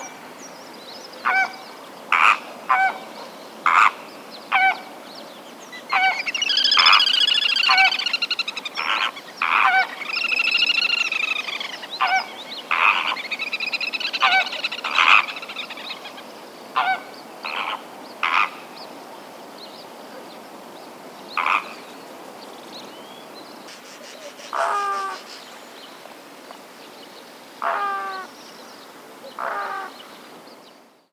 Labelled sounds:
Greater Flamingo (Phoenicopterus roseus)
- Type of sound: call